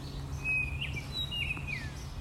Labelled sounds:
Baltimore Oriole (Icterus galbula)
- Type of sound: song
- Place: Sadler's Pond - Essex, Ontario, Canada
- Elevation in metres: 190
- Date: 2019-05-19 06:19
- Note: In bushy habitat by a pond